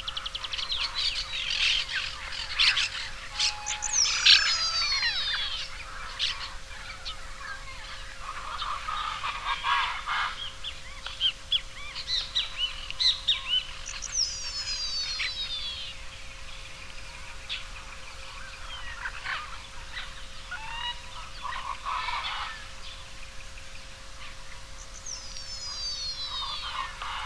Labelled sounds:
Yellowish Pipit (Anthus lutescens)
- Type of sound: song